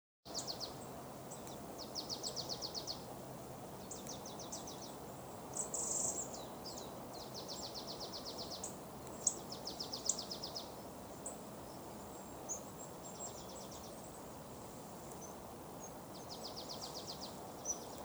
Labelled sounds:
Marsh Tit (Poecile palustris)
- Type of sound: song
- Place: Trent (near Trento), Provincia di Trento, Trentino-Alto Adige, Italy
- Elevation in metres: 280
- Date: 2016-03-11 15:30